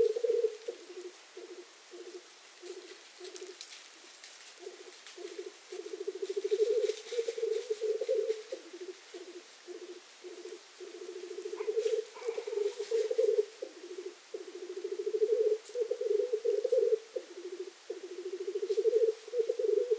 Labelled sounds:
Black Grouse (Lyrurus tetrix)